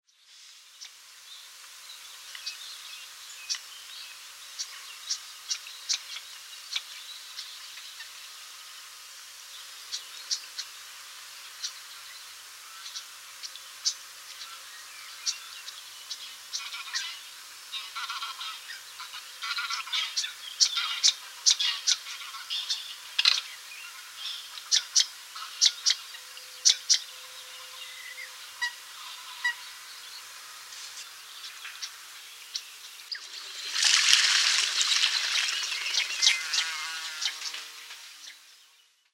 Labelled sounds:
Northern Shoveler (Spatula clypeata)
- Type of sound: song
- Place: Norfolk, United Kingdom
- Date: 2005-03-31